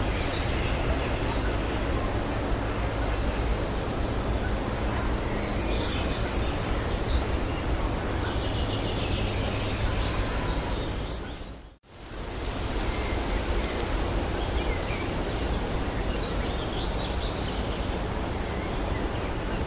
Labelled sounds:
Common Firecrest (Regulus ignicapilla)